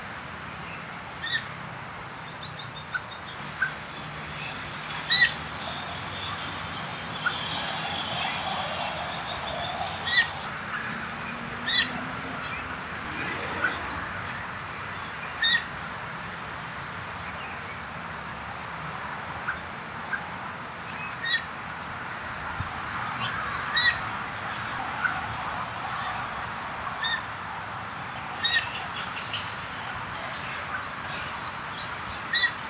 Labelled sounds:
Creamy-bellied Thrush (Turdus amaurochalinus)
- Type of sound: alarm call, call
- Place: Setor Samambaia, mata seca, perto da UFG-Agronomia, Goiânia-Goiás, Brazil
- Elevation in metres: 750
- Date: 2020-11-23 12:43